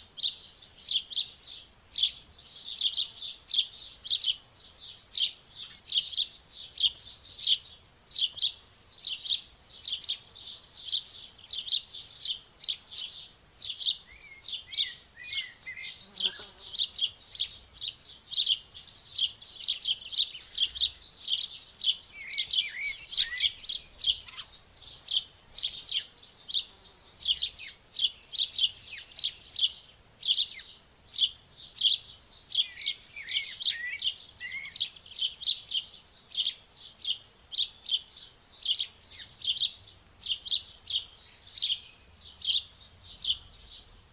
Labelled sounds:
House Sparrow (Passer domesticus)